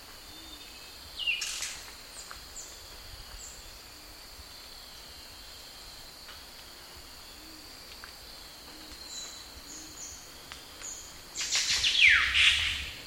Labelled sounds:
Malia (Malia grata)
- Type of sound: call
- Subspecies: stresemanni
- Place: Lore Lindu National Park, Sulawesi, Indonesia
- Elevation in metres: 1900
- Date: 2013-09-28 10:30